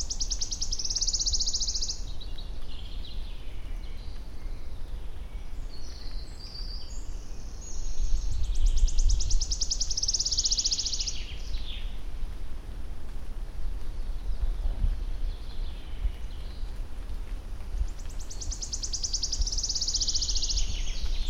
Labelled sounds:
Wood Warbler (Phylloscopus sibilatrix)
- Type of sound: song